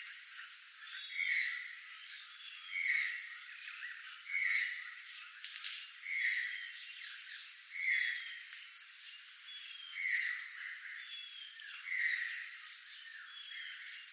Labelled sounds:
White-chinned Sapphire (Chlorestes cyanus)
- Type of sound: song